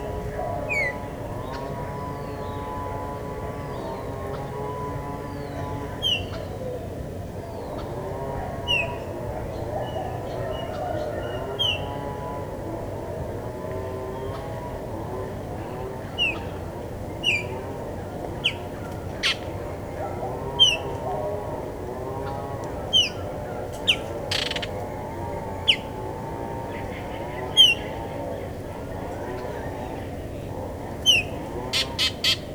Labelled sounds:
Hooded Oriole (Icterus cucullatus)
- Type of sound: call
- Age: adult
- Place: Localidad Camino San Antonio Chel - San Miguel Chac, Mexico
- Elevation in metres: 0
- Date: 2024-01-31 08:30